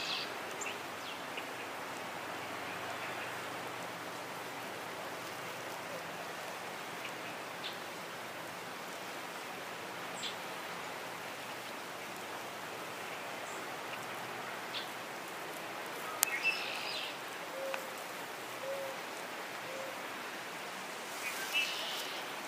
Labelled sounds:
Red-winged Blackbird (Agelaius phoeniceus)